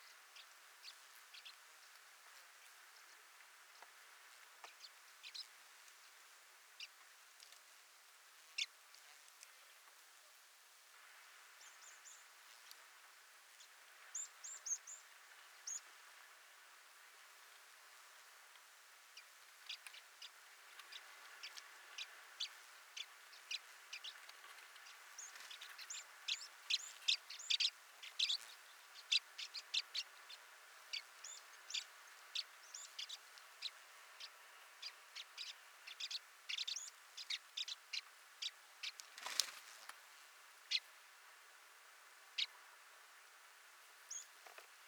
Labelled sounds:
European Rock Pipit (Anthus petrosus)